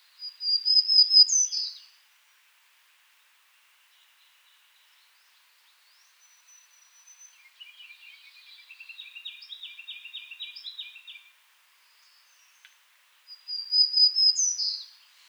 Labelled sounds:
Townsend's Warbler (Setophaga townsendi)
- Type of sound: song